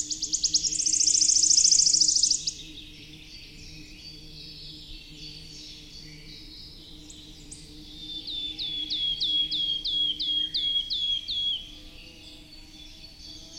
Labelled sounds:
Wood Warbler (Phylloscopus sibilatrix)
- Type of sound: song